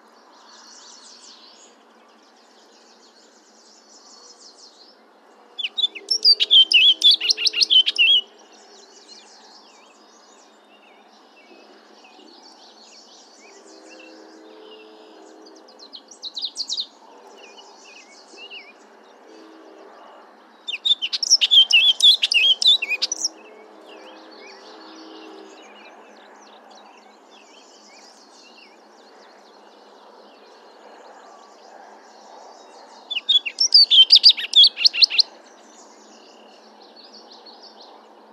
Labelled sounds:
Orchard Oriole (Icterus spurius)
- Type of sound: song